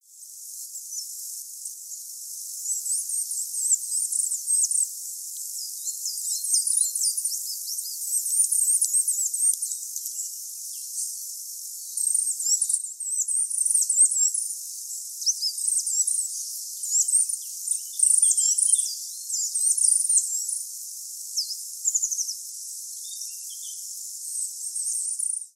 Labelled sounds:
Coal Tit (Periparus ater)
- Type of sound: song
- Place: Bidasoaldea (near Irun), Guipúzcoa, País Vasco, Spain
- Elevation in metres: 500
- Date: 2018-07-02 13:09